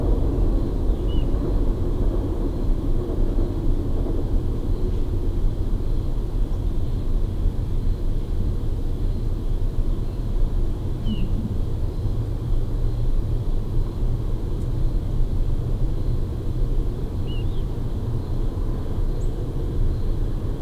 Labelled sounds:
Rose-breasted Grosbeak (Pheucticus ludovicianus)
- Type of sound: nocturnal flight call
- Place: Elkins Park, PA, United States
- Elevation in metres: 60
- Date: 2013-09-15 04:09